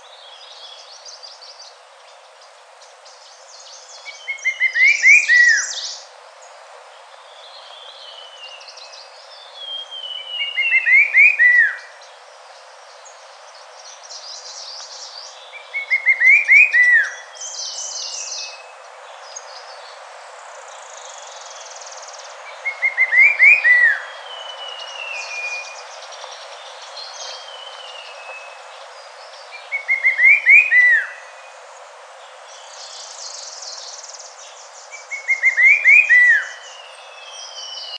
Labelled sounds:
Brown-capped Laughingthrush (Trochalopteron austeni)
- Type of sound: song